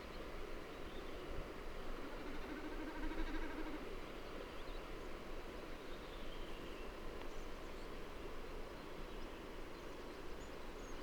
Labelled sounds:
Common Snipe (Gallinago gallinago)